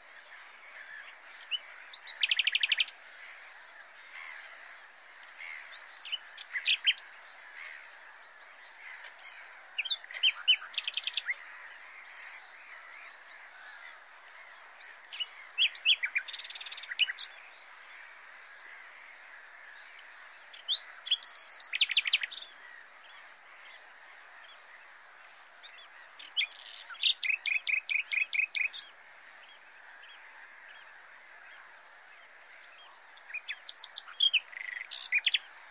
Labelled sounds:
Common Nightingale (Luscinia megarhynchos)
- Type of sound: song